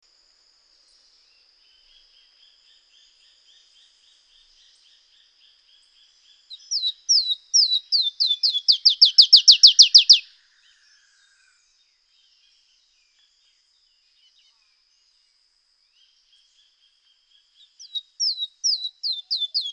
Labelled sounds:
Buff-rumped Warbler (Myiothlypis fulvicauda)
- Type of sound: song
- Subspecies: semicervina
- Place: Queremal, Valle del Cauca, Colombia
- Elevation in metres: 1400
- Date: 2017-09-18 08:51
- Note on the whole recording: Original recording was overmodulated; some filtering across the board has taken that away. Bird at road edge, very nearby